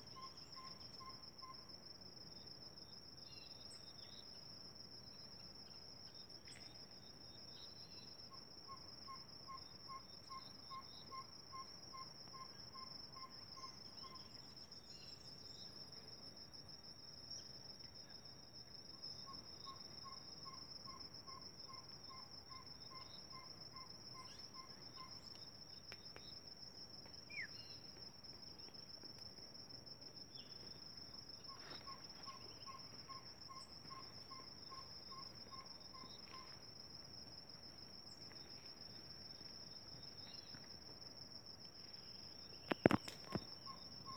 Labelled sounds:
Ferruginous Pygmy Owl (Glaucidium brasilianum)
- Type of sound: song